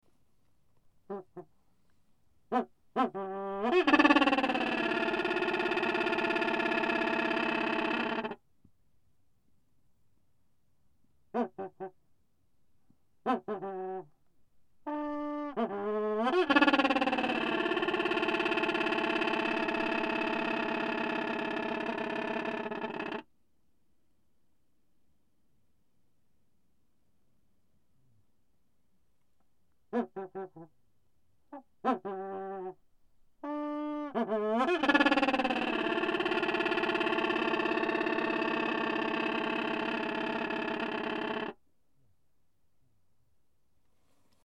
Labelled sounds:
Grey Petrel (Procellaria cinerea)
- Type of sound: call, song
- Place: Gonydale, Gough Island, United Kingdom
- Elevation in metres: 500
- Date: 2016-02-25 22:06
- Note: A single adult Grey petrel calling from inside a burrow on Gough Island, in pre egg laying period. Recorded from just outside the burrow